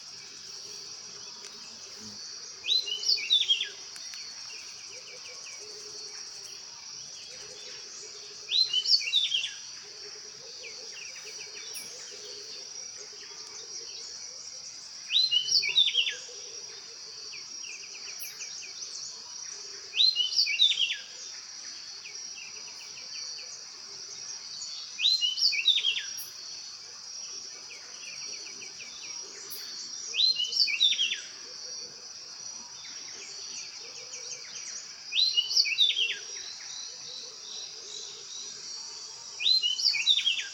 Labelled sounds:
Rufous-breasted Wren (Pheugopedius rutilus)
- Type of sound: song
- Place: El Valle de Antón, Coclé Province, Panama
- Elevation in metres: 600
- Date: 2021-06-11 05:42
- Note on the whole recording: Creek in background. Unedited recording